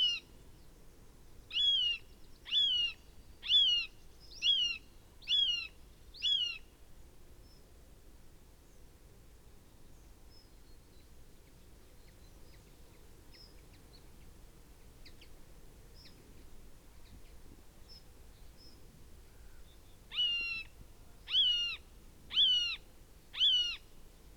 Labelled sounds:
Common Buzzard (Buteo buteo)
- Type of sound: call